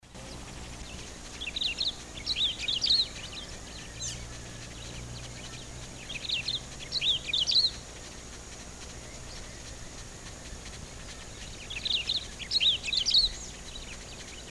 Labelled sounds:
Black-throated Saltator (Saltatricula atricollis)
- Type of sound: song
- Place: São José da Barra, MG, Brazil
- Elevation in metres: 920